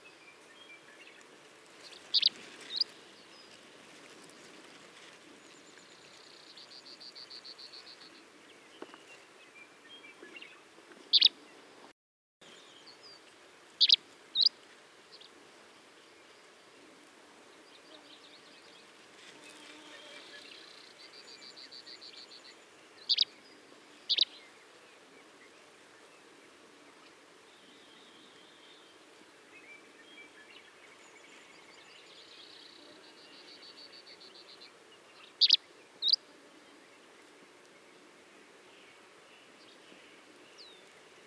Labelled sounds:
American Grey Flycatcher (Empidonax wrightii)
- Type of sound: song